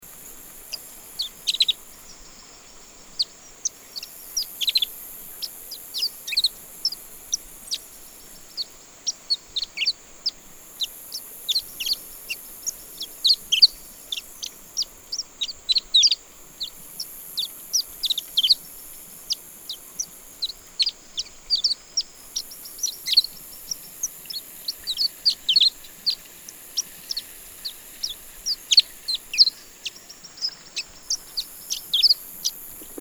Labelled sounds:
White-thighed Swallow (Atticora tibialis)
- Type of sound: song
- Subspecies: minima
- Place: La Union Road, 6.5 km NW of Alto Tambo, Esmeraldas, Ecuador
- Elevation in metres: 650
- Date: 2011-07-31 13:10
- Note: natural vocalization; very quiet song from one of a pair sitting on an overhead wire